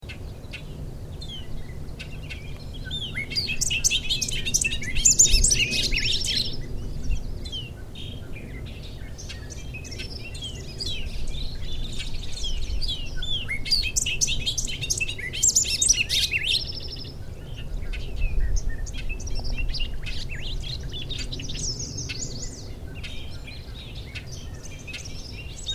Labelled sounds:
Bobolink (Dolichonyx oryzivorus)
- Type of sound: call, song
- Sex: male
- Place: Plum Island, Newbury, Essex County, Massachusetts, United States
- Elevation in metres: 0
- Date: 2014-05-14 10:00
- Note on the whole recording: Less than 5 meters from this Bobolink countersinging with the other bird (some 30 meters distance) heard in this recording. Quite an experience. The recording is unedited other than cropping out wind noise and recordist noise at the beginning and ending. Bird perched in a small sapling during entire recording